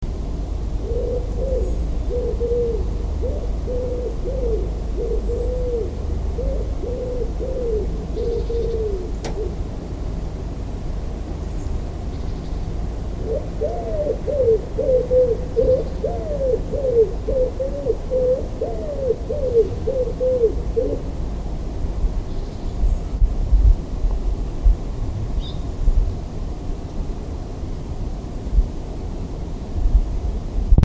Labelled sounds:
Common Wood Pigeon (Columba palumbus)
- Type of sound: song
- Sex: male
- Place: Laajakallio, Kirkkonummi, Uusimaa, Finland
- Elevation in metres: 30
- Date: 2015-07-18 09:06